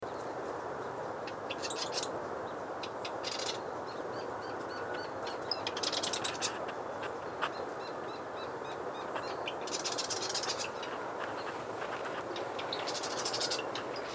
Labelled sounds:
Marsh Wren (Cistothorus palustris)
- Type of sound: call, song
- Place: Tucson, Pima County, Arizona, United States
- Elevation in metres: 700
- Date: 2018-01-04 09:30